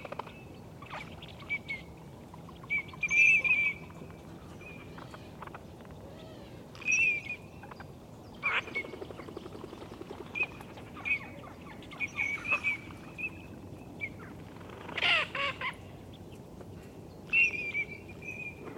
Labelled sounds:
Eurasian Teal (Anas crecca)
- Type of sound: call